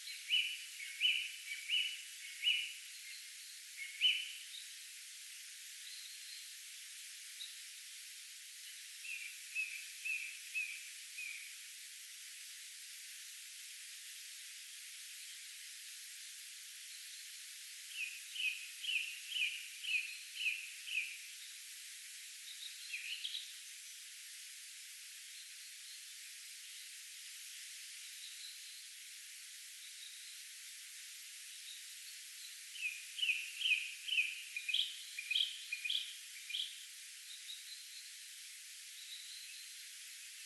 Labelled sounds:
Song Thrush (Turdus philomelos)
- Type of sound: song